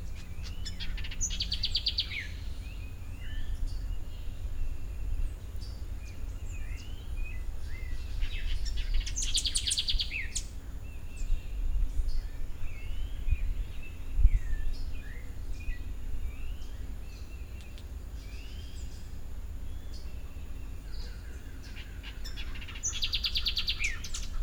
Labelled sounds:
House Wren (Troglodytes aedon)